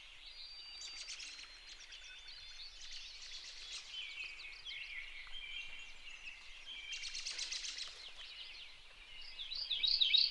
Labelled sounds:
Mourning Warbler (Geothlypis philadelphia)
- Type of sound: song